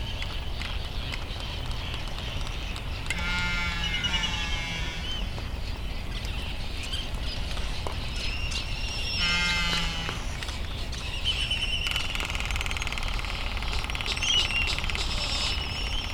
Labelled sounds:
Laysan Albatross (Phoebastria immutabilis)